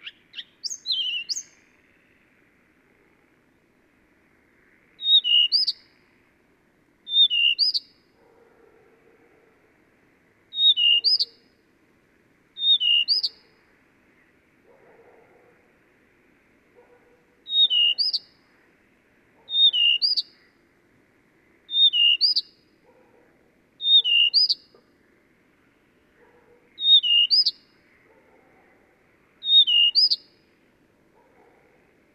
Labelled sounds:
Blyth's Reed Warbler (Acrocephalus dumetorum)
- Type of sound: song